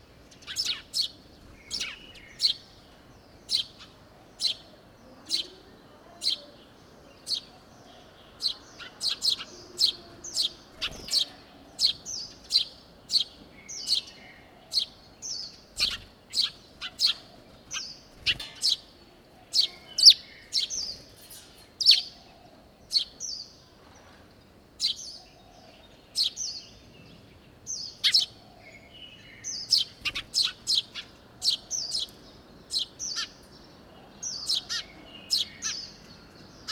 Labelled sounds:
Eurasian Tree Sparrow (Passer montanus)
- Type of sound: call